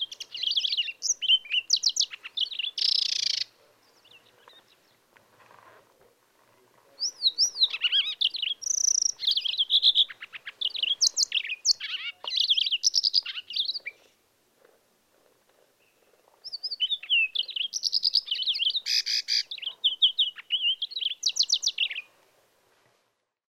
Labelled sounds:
White-throated Canary (Crithagra albogularis)
- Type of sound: song